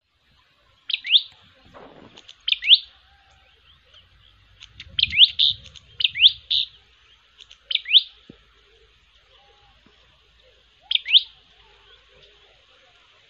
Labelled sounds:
Singing Cisticola (Cisticola cantans)
- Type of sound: song
- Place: Mandegee farm, oloitoktok, Kenya
- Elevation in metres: 1500
- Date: 2020-08-26 18:07